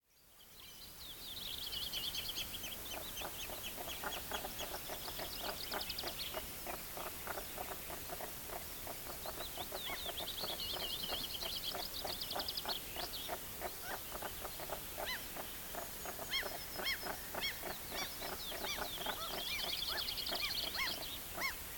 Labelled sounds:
Red-breasted Merganser (Mergus serrator)
- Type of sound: call
- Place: Robertsfors Ö, Robertsfors Municipality, Västerbottens län, Sweden
- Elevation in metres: 0
- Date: 2021-07-05 03:30